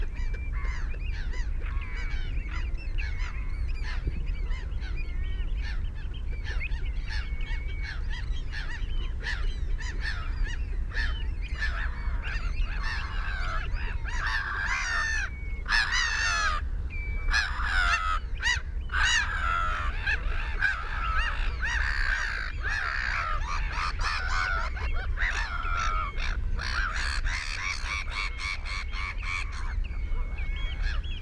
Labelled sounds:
Black-headed Gull (Chroicocephalus ridibundus)
- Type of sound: call, flight call
- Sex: female, male
- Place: Suffolk Coastal District (near Gedgrave), Suffolk, England, United Kingdom
- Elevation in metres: 0
- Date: 2000-04-23 05:35
- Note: Black-headed gull calls soundscape ... not filtered ... parabolic